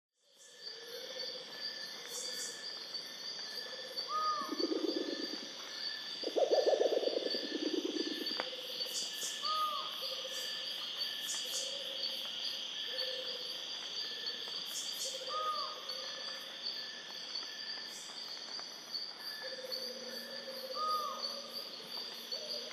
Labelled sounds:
Tawny-browed Owl (Pulsatrix koeniswaldiana)
- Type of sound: song
- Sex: female, male
- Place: ARIE Pedra Branca, Tremembé, São Paulo, Brazil
- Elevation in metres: 650
- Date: 2014-12-13 19:22